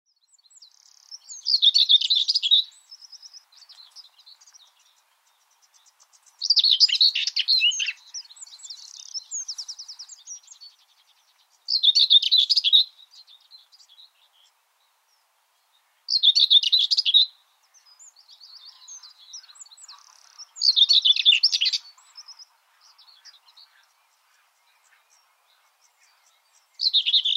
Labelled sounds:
Common Whitethroat (Curruca communis)
- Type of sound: song
- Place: Buytenpark west, Zoetermeer, ZH, Netherlands
- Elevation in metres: -4
- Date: 2014-04-30 06:35